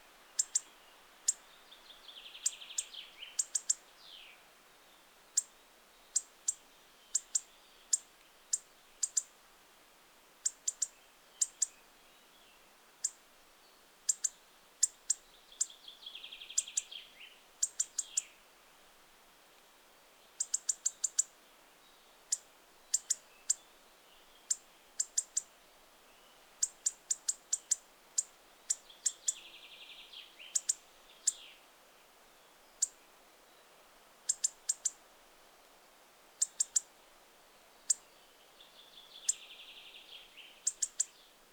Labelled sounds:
Hawfinch (Coccothraustes coccothraustes)
- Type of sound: alarm call